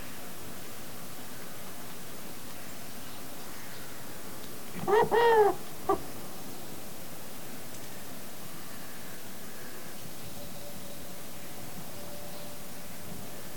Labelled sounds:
Eurasian Collared Dove (Streptopelia decaocto)
- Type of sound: call
- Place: IJsselstein, IJsselstein, Utrecht, Netherlands
- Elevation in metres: 0
- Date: 2021-01-01 08:45
- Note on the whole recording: The microphone was placed directly under the nest. They are nesting, for years already, right next to the door into the garden